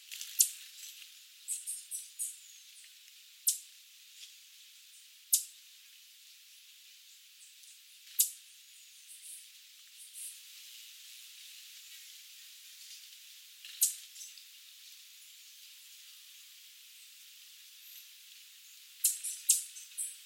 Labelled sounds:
Multicolored Tanager (Chlorochrysa nitidissima)
- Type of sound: call
- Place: RNA Arrierito Antioqueño, Anorí, Antioquia, Colombia
- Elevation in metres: 1800
- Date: 2017-01-04 07:30